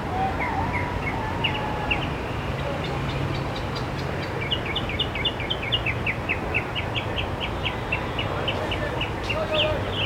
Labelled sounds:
Northern Mockingbird (Mimus polyglottos)
- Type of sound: song